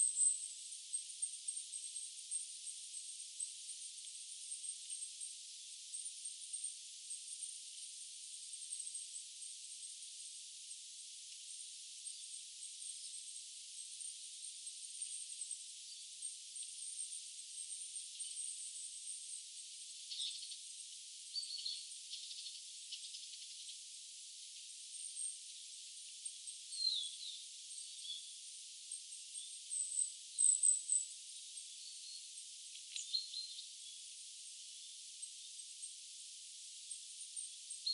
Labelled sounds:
Goldcrest (Regulus regulus)
- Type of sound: call